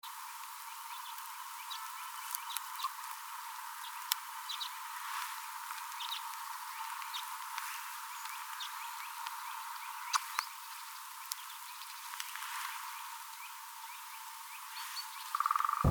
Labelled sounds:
Common Redpoll (Acanthis flammea)
- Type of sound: flight call
- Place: Novocheboksarsk, gorod Novocheboksarsk, Chuvash Republic, Russian Federation
- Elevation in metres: 50
- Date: 2014-03-26 10:30